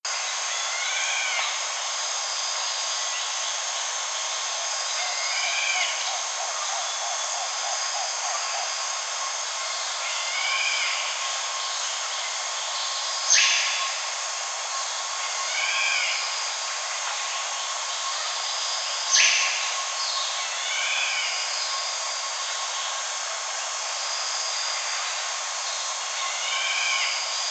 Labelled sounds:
Green-headed Oriole (Oriolus chlorocephalus)
- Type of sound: call
- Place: Ukami Forest, Udzungwa Mts, Iringa Region, Tanzania
- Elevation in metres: 1320
- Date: 2003-02-04
- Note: The typical 'miau' call:also taurao, tinkerbird, and an apalis is heard